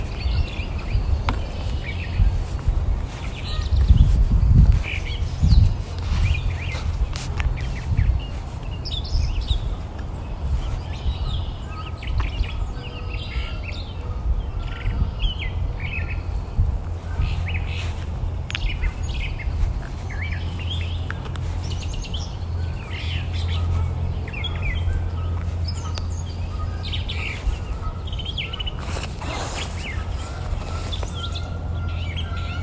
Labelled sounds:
Brown Thrasher (Toxostoma rufum)
- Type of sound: song
- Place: Sadler's Pond - Essex, Ontario, Canada
- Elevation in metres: 190
- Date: 2020-04-19 7:00